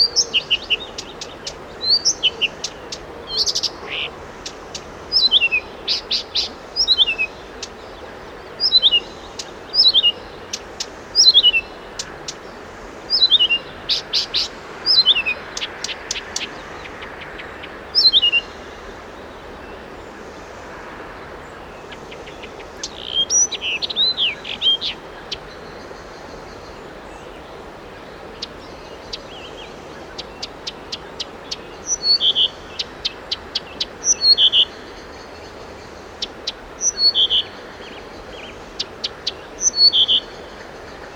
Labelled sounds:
Blyth's Reed Warbler (Acrocephalus dumetorum)
- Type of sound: song